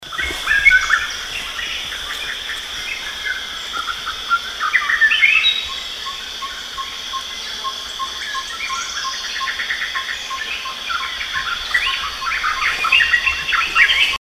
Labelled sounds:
Little Greenbul (Eurillas virens)
- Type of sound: call, song
- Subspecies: virens
- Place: Rengo Camp, Korup National Park, Cameroon
- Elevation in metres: 100
- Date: 2012-03-30